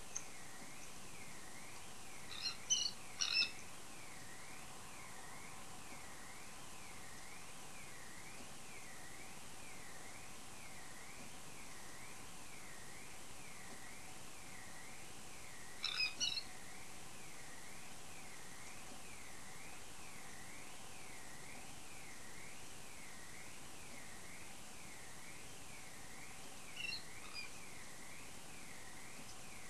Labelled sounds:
Sandwich Tern (Thalasseus sandvicensis)
- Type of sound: nocturnal flight call
- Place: Auburn Road Gardens, Ireland
- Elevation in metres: 50
- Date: 2023-07-24 1:58